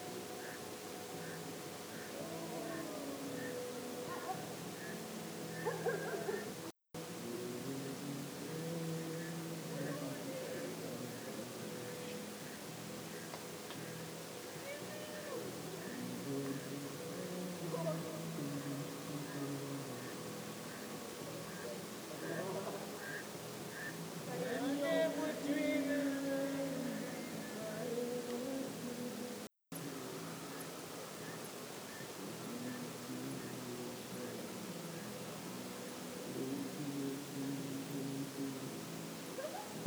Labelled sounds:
Mallard (Anas platyrhynchos)
- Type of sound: nocturnal flight call